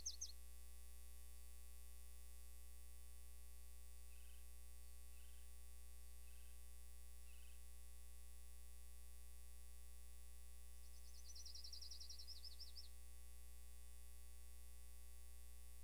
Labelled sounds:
Lucy's Warbler (Leiothlypis luciae)
- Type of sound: song